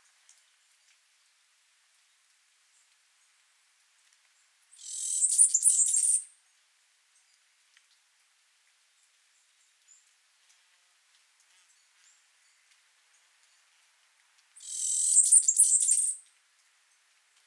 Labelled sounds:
Slaty Finch (Haplospiza rustica)
- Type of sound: song